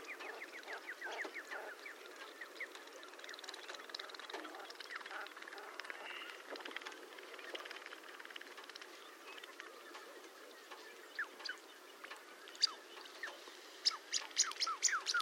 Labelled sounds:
Common Shelduck (Tadorna tadorna)